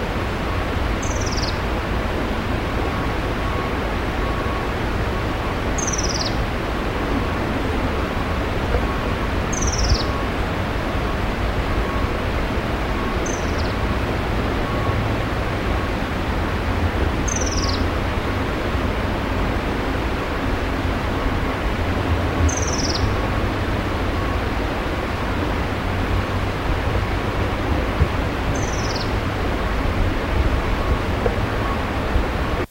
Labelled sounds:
Mountain Peltops (Peltops montanus)
- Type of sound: song